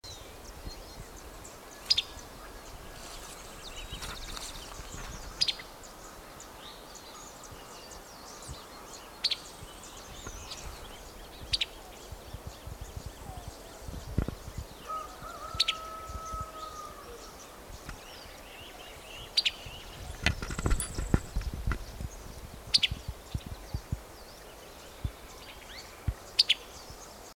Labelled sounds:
Summer Tanager (Piranga rubra)
- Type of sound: call
- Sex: female
- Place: Reserva Natural La Riviera, Palestina, Huila, Colombia
- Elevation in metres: 2100
- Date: 2015-12-26 16:00